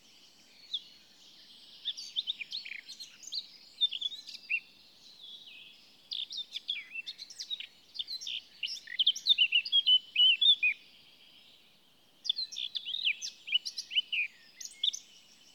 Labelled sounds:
Eurasian Blackcap (Sylvia atricapilla)
- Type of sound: song